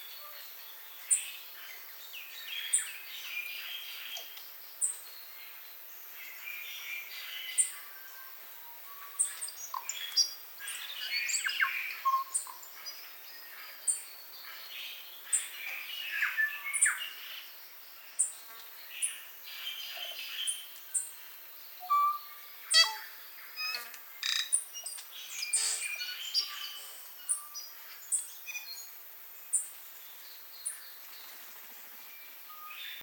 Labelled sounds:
Tui (Prosthemadera novaeseelandiae)